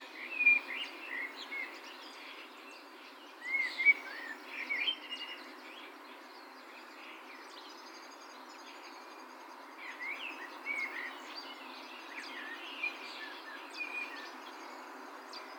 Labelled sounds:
Common Blackbird (Turdus merula)
- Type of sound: call, song
- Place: Bobingen / Schwettinger -in Bayern, Germany
- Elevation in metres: 516
- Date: 2021-05-10